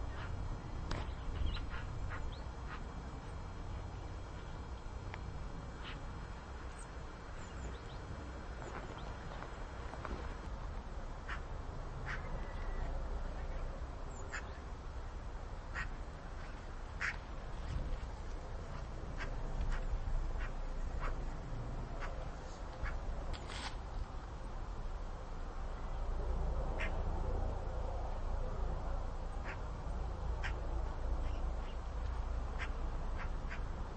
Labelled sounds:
Eurasian Magpie (Pica pica)
- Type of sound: song